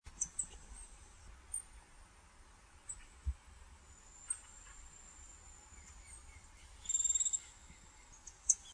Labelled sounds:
Chestnut-crowned Becard (Pachyramphus castaneus)
- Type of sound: call
- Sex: female, male
- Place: Reserva Guaraní, Misiones, -26.55, -54.13, Argentina
- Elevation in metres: 460
- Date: 2005-04-01 08:30
- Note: A single call of one becard of unknown sex, following a mixed flock